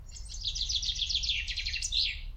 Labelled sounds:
Common Chaffinch (Fringilla coelebs)
- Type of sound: song
- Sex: male
- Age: adult
- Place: Rödental, Oberfranken, Bayern, Germany
- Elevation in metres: 360
- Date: 2022-03-11 09:30